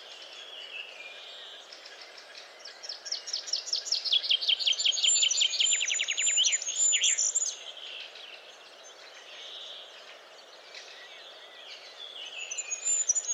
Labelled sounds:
Goldcrest (Regulus regulus)
- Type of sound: song